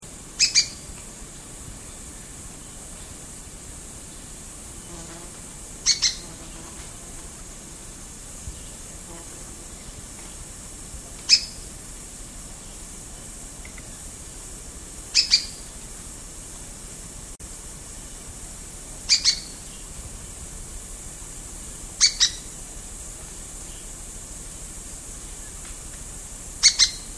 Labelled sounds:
White-throated Spadebill (Platyrinchus mystaceus)
- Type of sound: call
- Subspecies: partridgei
- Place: Old rd Cochabamba - V. Tunari, Camp 4; Carrasco NP, Cochabamba 1000 -, Bolivia
- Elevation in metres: 1500
- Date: 1997-02-11 08:30